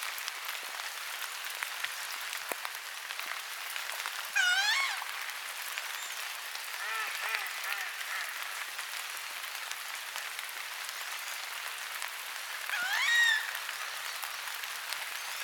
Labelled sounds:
Wood Duck (Aix sponsa)
- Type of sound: call